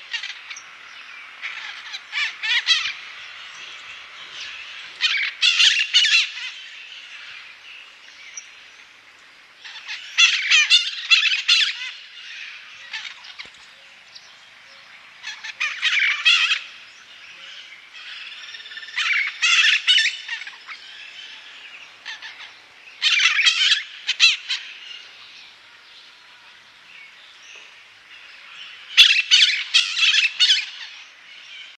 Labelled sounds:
White-eyed Parakeet (Psittacara leucophthalmus)
- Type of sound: call